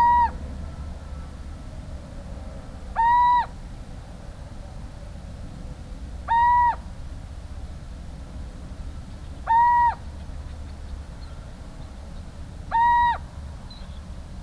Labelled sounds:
Little Owl (Athene noctua)